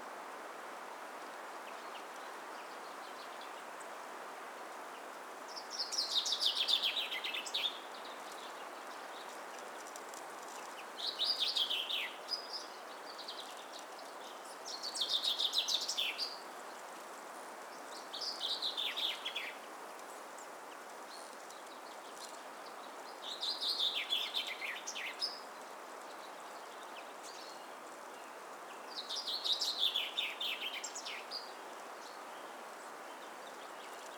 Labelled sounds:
Common Chaffinch (Fringilla coelebs)
- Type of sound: song